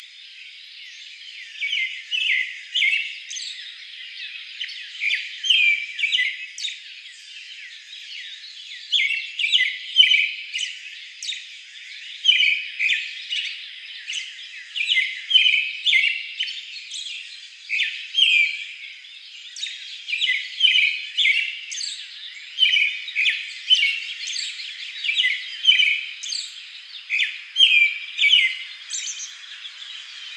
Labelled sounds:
American Robin (Turdus migratorius)
- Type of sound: call
- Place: Hendrix Habitat - Fairview, Williamson County, Tennessee, United States
- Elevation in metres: 260
- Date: 2020-06-25 05:00